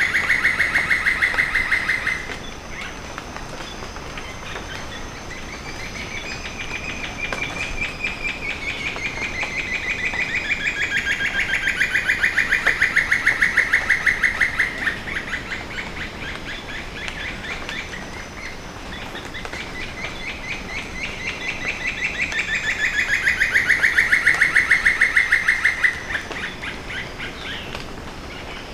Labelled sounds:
Hoffmanns's Woodcreeper (Dendrocolaptes hoffmannsi)